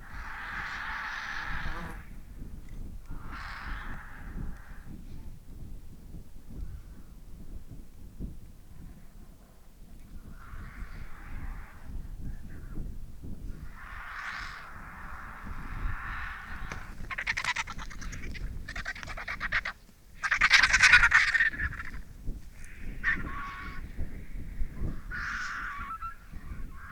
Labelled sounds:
Griffon Vulture (Gyps fulvus)
- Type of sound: call